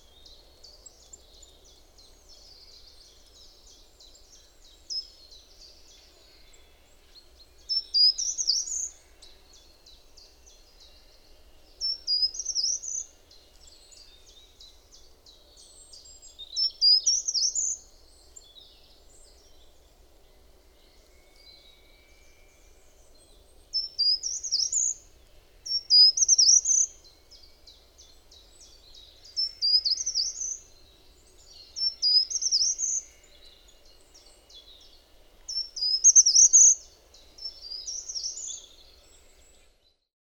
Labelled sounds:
Short-toed Treecreeper (Certhia brachydactyla)